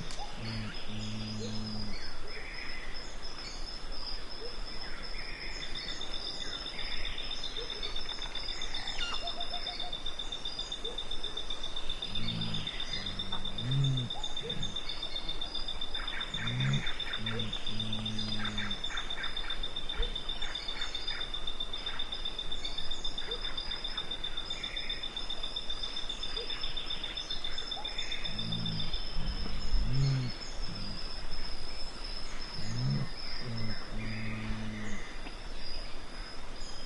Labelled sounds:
Razor-billed Curassow (Mitu tuberosum)
- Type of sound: song